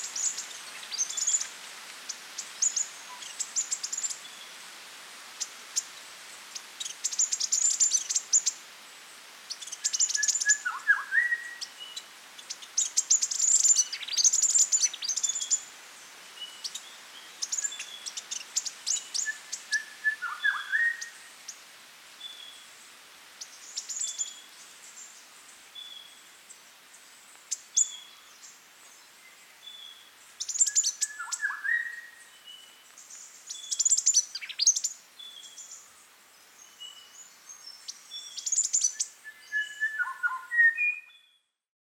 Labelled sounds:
Buff-rumped Thornbill (Acanthiza reguloides)
- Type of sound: call